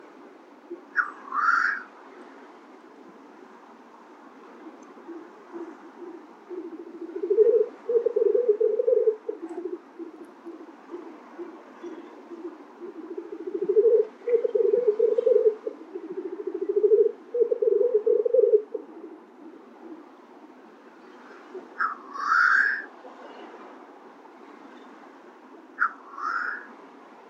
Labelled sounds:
Black Grouse (Lyrurus tetrix)
- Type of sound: song
- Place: Straumsbukta, Norway
- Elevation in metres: 20
- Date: 2017-04-17 07:00
- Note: Zoom H5 Telinga stereo